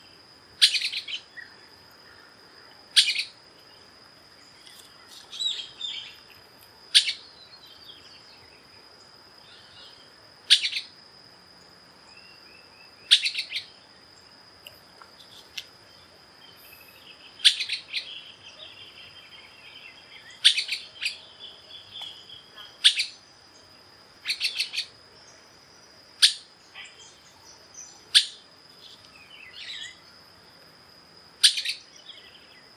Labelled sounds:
Streaked Flycatcher (Myiodynastes maculatus)
- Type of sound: call, song
- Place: Setor Samambaia, mata seca, perto da UFG-Agronomia, Goiânia-Goiás, Brazil
- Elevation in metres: 750
- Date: 2021-12-08 7:09